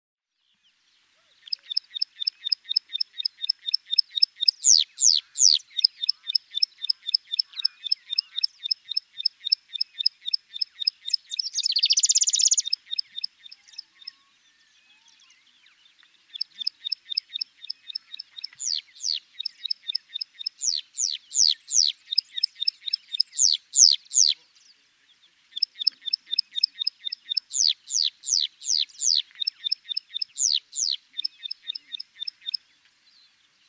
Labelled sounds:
Red-fronted Prinia (Prinia rufifrons)
- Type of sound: song
- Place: Engikaret Lark plains, Arusha, Tanzania
- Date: 2019-10-30 09:00